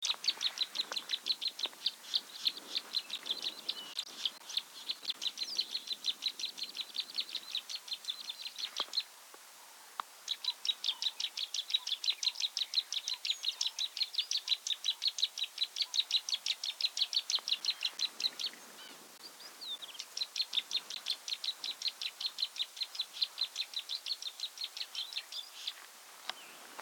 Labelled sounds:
Karoo Prinia (Prinia maculosa)
- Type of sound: song
- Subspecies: maculosa
- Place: Karoo National Park, South Africa
- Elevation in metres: 1000
- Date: 2013-01-25 06:00